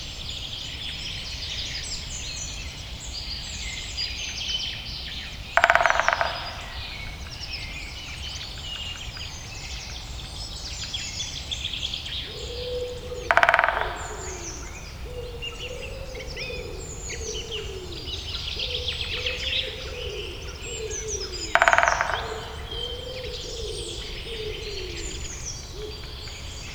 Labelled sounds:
Great Spotted Woodpecker (Dendrocopos major)
- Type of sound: drumming